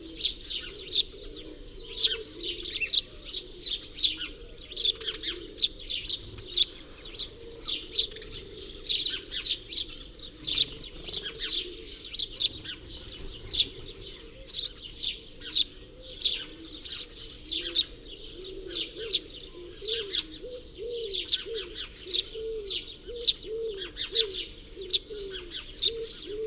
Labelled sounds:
House Sparrow (Passer domesticus)
- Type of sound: call
- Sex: male
- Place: Ryedale District (near Helperthorpe), North Yorkshire, England, United Kingdom
- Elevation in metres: 80
- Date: 2010-05-22 05:22